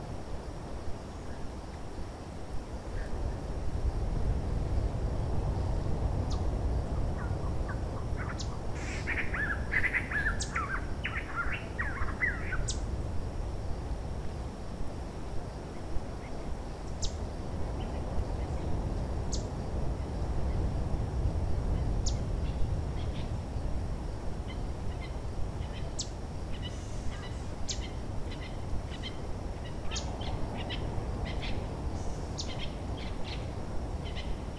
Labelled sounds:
American Redstart (Setophaga ruticilla)
- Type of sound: call